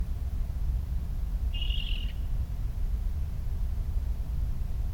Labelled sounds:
Water Rail (Rallus aquaticus)
- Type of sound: nocturnal flight call
- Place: Wijgmaal, Vlaams-Brabant, Vlaanderen, Belgium
- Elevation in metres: 20
- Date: 2020-04-04 00:30